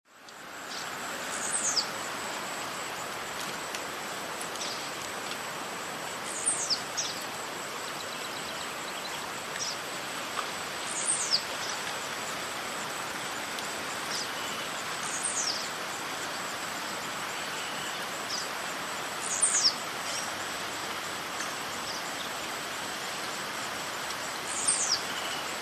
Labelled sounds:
Blue-black Grassquit (Volatinia jacarina)
- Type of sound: song
- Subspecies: splendens
- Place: ACM Riberas del Zamora, Limón Indanza, Morona Santiago, Ecuador
- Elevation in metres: 800
- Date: 2014-01-21 14:30